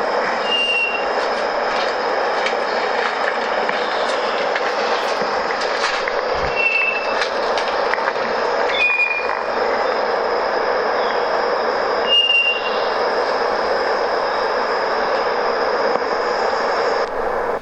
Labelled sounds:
Speckled Nightingale-Thrush (Catharus maculatus)
- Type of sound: song